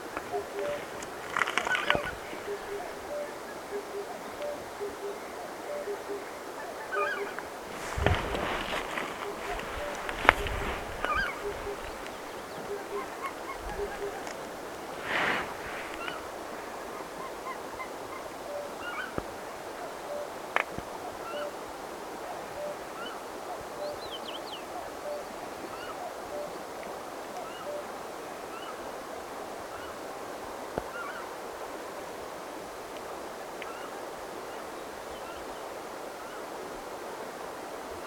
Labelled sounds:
Oriental Cuckoo (Cuculus optatus)
- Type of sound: song